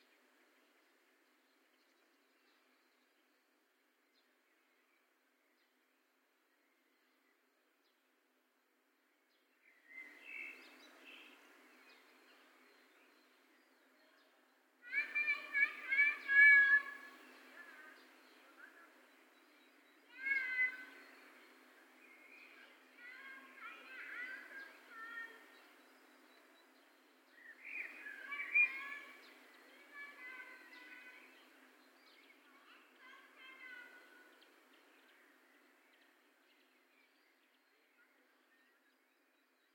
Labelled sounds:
Common Blackbird (Turdus merula)